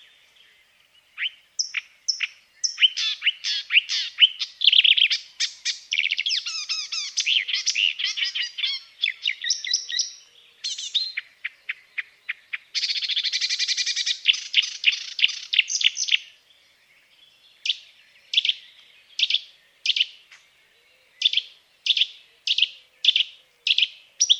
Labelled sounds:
Marsh Warbler (Acrocephalus palustris)
- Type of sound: song